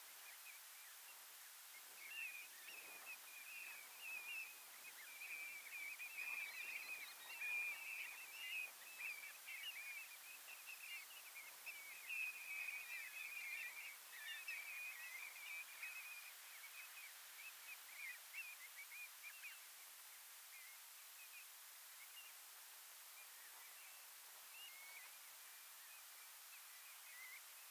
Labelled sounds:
European Golden Plover (Pluvialis apricaria)
- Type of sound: flight call